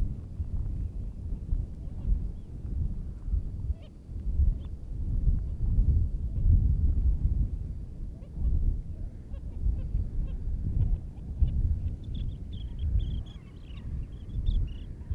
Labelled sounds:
Baird's Sandpiper (Calidris bairdii)
- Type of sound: call